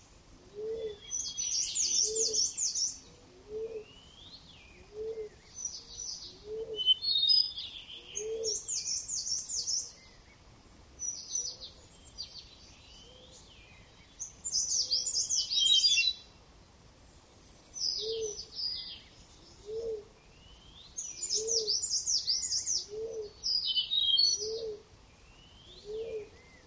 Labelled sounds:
White-tailed Robin (Myiomela leucura)
- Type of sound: call